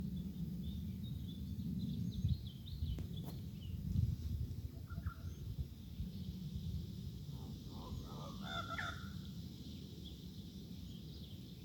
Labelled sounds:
Black Butcherbird (Melloria quoyi)
- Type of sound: song
- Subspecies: spaldingi
- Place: East Point, Darwin Municipality, Northern Territory, Australia
- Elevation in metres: 20
- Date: 2021-10-10 13:27